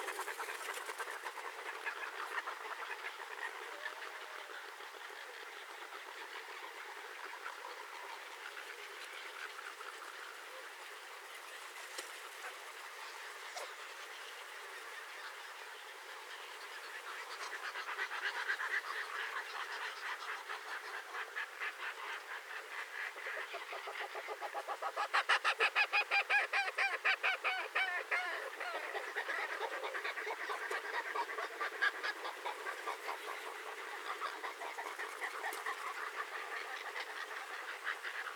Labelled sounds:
Antarctic Petrel (Thalassoica antarctica)